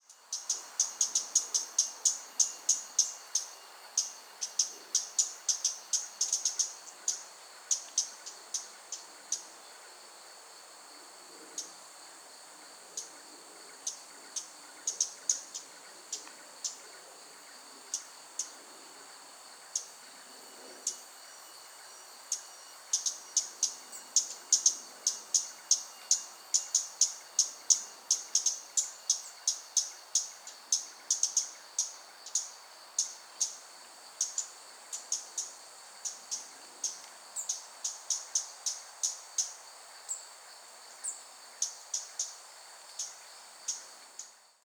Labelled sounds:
Fire-breasted Flowerpecker (Dicaeum ignipectus)
- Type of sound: call
- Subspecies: cambodianum
- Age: adult
- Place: Kirirom National Park (near Traeng Trayueng), Phnom Sruoch, Kampong Speu Province, Cambodia
- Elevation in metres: 650
- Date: 2023-09-17 10:30